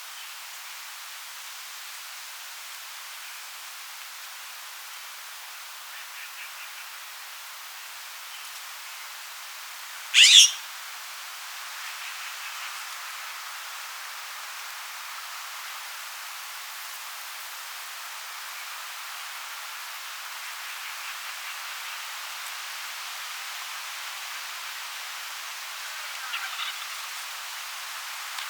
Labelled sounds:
California Scrub Jay (Aphelocoma californica)
- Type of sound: call
- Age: adult
- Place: Sorosis Park, The Dalles, Wasco County, Oregon, United States
- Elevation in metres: 190
- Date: 2020-06-11 16:26